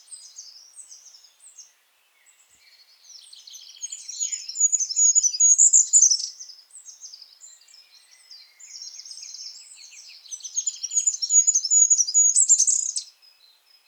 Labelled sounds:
Goldcrest (Regulus regulus)
- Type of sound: song